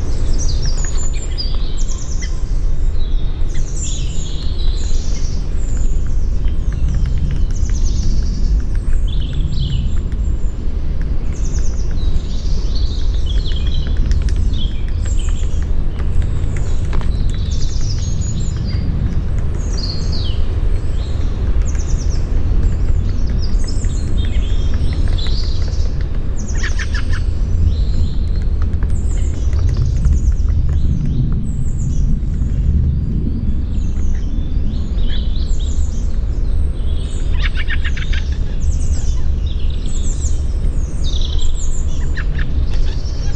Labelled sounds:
Fieldfare (Turdus pilaris)